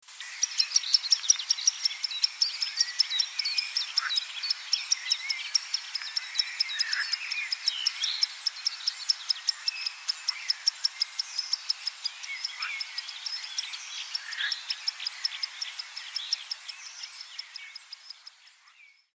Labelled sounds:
Zitting Cisticola (Cisticola juncidis)
- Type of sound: call, flight call
- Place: Laarne, East Flanders, Flemish Region, Belgium
- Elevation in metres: 10
- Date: 2007-05-28 15:00
- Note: Locatie: Kalkense Meersen, Molenmeers, grasland en hooiland met sloten en rietboorden